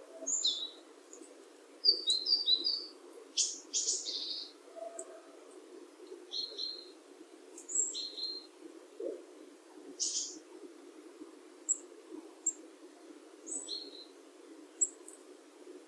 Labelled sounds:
Great Tit (Parus major)
- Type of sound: call